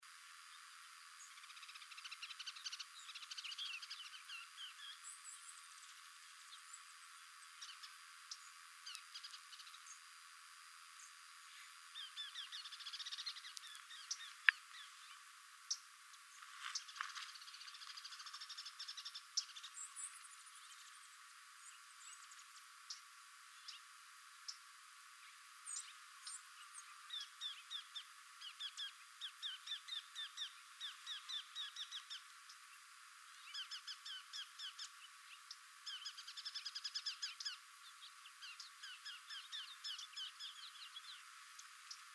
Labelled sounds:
Rufous-crowned Sparrow (Aimophila ruficeps)
- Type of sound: calls, chatter
- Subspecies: scottii
- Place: United States Silver Creek, Cave Creek Canyon, Cochise County, Arizona, United States
- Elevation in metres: 1500
- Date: 2010-09-11 07:29